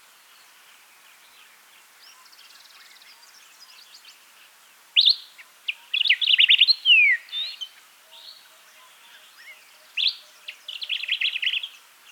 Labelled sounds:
Sombre Greenbul (Andropadus importunus)
- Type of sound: song